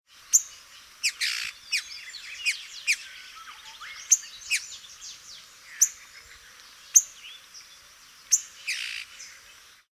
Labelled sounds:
Streaked Saltator (Saltator striatipectus)